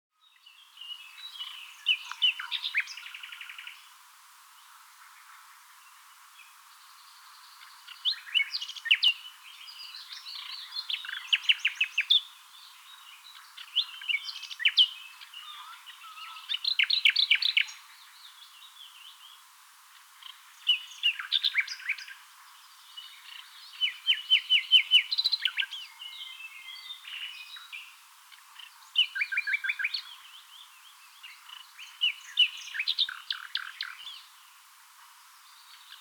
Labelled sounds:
Common Nightingale (Luscinia megarhynchos)
- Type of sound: song
- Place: Bij West-Terschelling, Netherlands
- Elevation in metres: 0
- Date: 1987-06-04
- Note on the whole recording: Bij West-Terschelling op 4 juni. Ook de karakteristieke alarmroep is te horen. from:"Zangers op Terschelling in 1987",2004, Rombout de Wijs